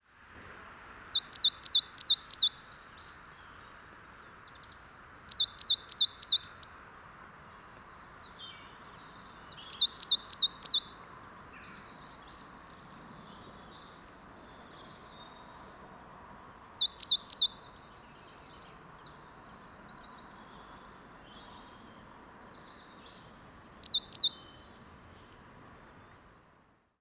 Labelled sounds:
Coal Tit (Periparus ater)
- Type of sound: song
- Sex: male
- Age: adult
- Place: Carlecotes Ponds, South Yorkshire, England, United Kingdom
- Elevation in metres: 340
- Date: 2024-03-05 10:11
- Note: In close proximity to a singing Willow Tit